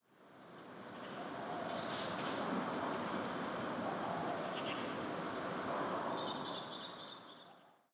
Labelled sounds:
Grey Wagtail (Motacilla cinerea)
- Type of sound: call, flight call
- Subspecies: cinerea
- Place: Tianlin Community, Shanghai, China
- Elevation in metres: 10
- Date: 2022-11-25 11:05